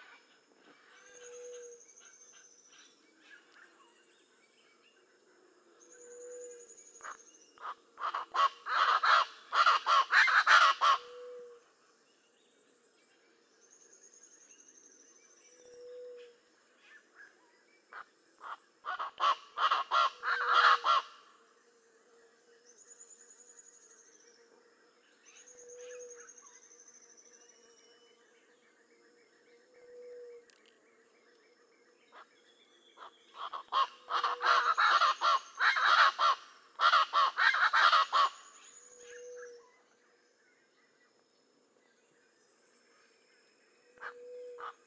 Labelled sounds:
Speckled Chachalaca (Ortalis guttata)